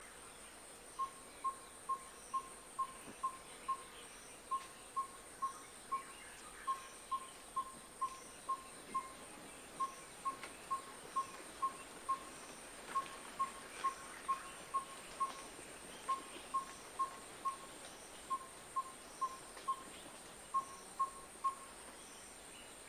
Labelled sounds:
Yellow-rumped Tinkerbird (Pogoniulus bilineatus)
- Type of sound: song
- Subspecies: leucolaimus
- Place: Station scientifique de Lamto, Ivory Coast
- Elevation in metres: 80
- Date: 2016-11-20 09:00